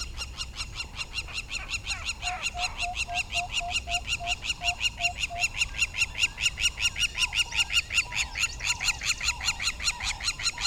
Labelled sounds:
Acacia Pied Barbet (Tricholaema leucomelas)
- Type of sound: call